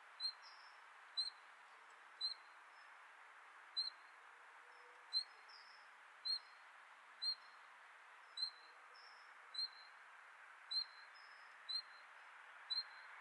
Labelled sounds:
Common Chiffchaff (Phylloscopus collybita)
- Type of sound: call